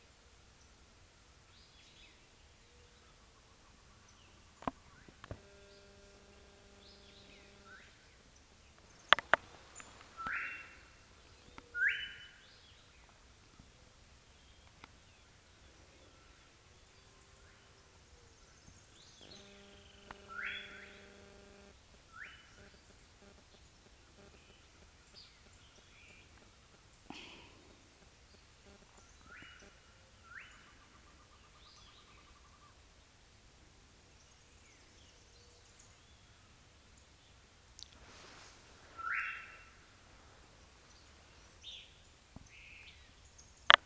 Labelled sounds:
Pale-browed Tinamou (Crypturellus transfasciatus)
- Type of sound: call